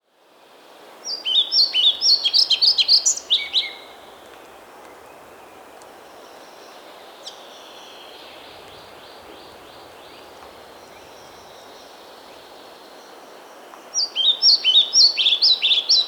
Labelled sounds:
European Pied Flycatcher (Ficedula hypoleuca)
- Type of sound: song
- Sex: male
- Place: Latvakangas, Vaala, Kainuu, Finland
- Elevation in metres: 130
- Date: 2022-05-26 06:00
- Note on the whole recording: Two males singing duet